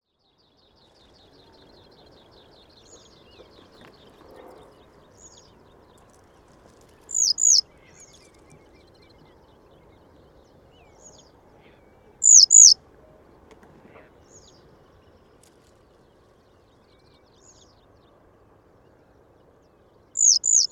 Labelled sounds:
Western Yellow Wagtail (Motacilla flava)
- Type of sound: song
- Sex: male
- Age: adult
- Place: Fukang, China
- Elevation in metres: 500
- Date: 2018-05-12 08:49